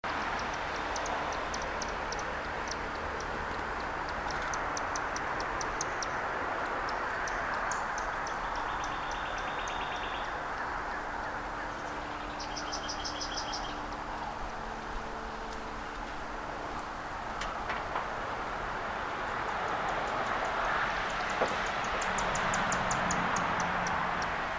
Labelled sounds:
Chimney Swift (Chaetura pelagica)
- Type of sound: flight call
- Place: Mansfield, Tolland County, Connecticut, United States
- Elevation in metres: 180
- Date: 2021-06-15 19:30